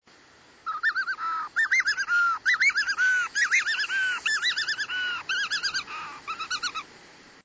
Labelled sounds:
Barolo Shearwater (Puffinus baroli)
- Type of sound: song
- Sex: male
- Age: adult
- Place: Timanfaya NP, Las Palmas, Canarias, Spain
- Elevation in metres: 10
- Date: 2020-12-22 06:00
- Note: Male singing inside nesting burrow